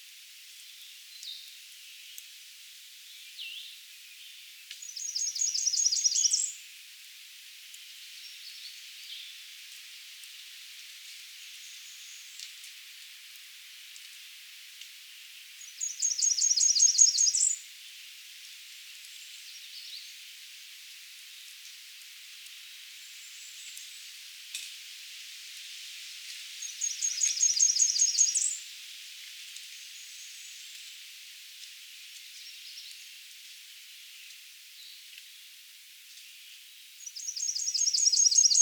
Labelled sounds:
Blackburnian Warbler (Setophaga fusca)
- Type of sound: song